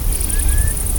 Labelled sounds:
Eurasian Curlew (Numenius arquata)
- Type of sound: call
- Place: Arrondissement Sint-Niklaas (near Beveren), Oost-Vlaanderen, Vlaams Gewest, Belgium
- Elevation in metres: 0
- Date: 2022-08-18 20:45